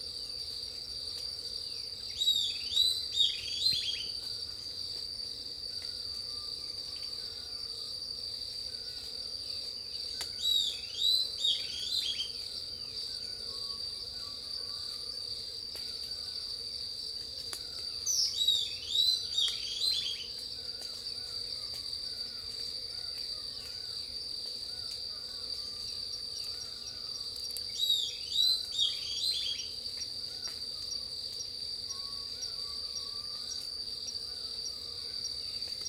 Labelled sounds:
Southern Antpipit (Corythopis delalandi)
- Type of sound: song